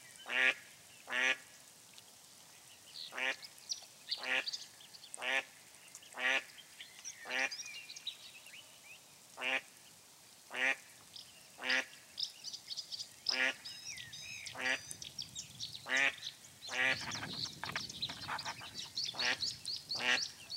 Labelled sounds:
Mallard (Anas platyrhynchos)
- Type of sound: call